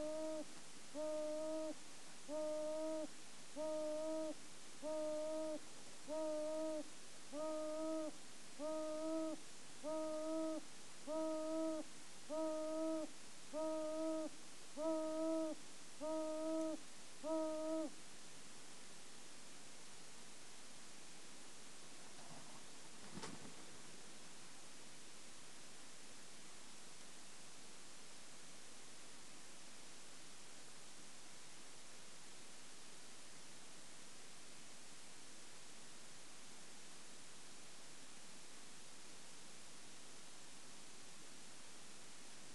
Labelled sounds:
Tawny Frogmouth (Podargus strigoides)
- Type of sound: song